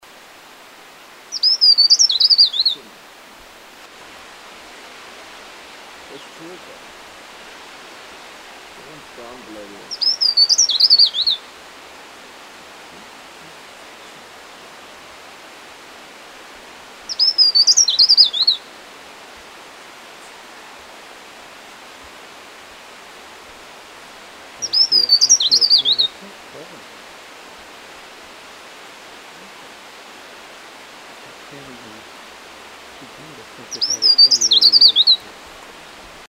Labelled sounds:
Scaly-breasted Cupwing (Pnoepyga albiventer)
- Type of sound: song
- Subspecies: albiventer
- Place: Wangdue Valley, Bhutan
- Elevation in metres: 1800
- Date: 2012-11-08 09:00
- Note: After playback it moved into heavy brush and called for a while before singing